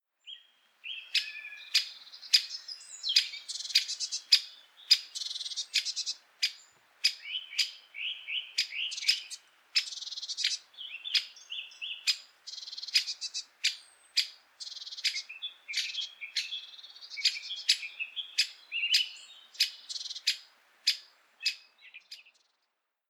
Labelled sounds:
Great Spotted Woodpecker (Dendrocopos major)
- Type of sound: song
- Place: Detmold, Lippe, Nordrhein-Westfalen, Germany
- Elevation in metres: 130
- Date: 2017-05-24 17:52